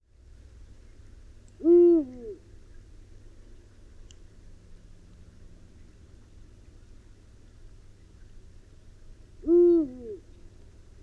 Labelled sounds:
Eurasian Eagle-Owl (Bubo bubo)
- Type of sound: song
- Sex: male
- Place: Umeå stad, Västerbottens län, Sweden
- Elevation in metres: 10
- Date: 2018-04-15 00:00